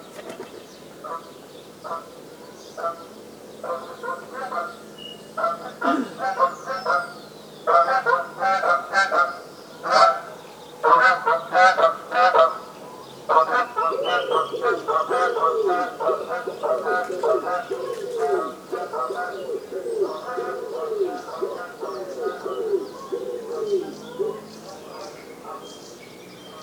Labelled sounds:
Canada Goose (Branta canadensis)
- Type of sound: call, flight call
- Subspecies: canadensis
- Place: Knott End-on-Sea, Fylde, Lancashire, England, United Kingdom
- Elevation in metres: 0
- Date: 2020-04-08 06:23